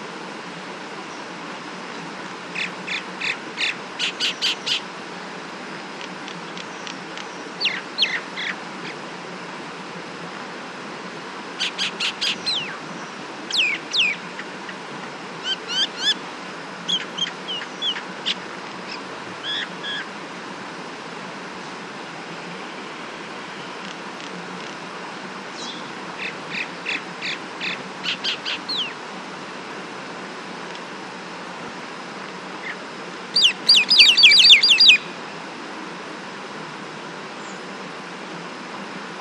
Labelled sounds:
Common Myna (Acridotheres tristis)
- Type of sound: song